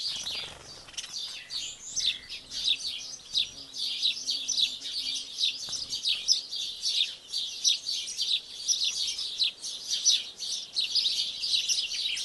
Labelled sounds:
House Sparrow (Passer domesticus)